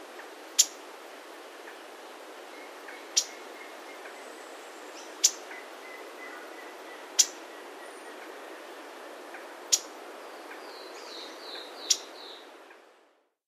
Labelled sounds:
Black-goggled Tanager (Trichothraupis melanops)
- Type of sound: call
- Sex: male
- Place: Parque do Zizo, Sao Paulo State, Brazil
- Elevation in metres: 700
- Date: 2016-09-07 09:00